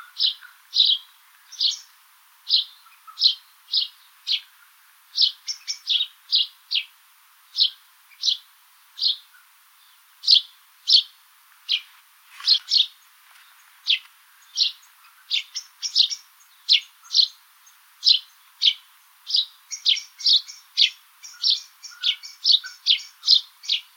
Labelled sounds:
Eurasian Tree Sparrow (Passer montanus)
- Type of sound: song